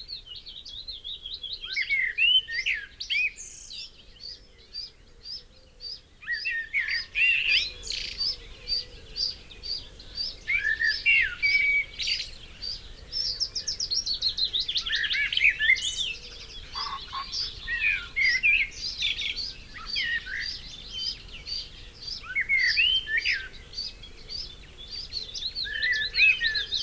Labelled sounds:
Willow Warbler (Phylloscopus trochilus)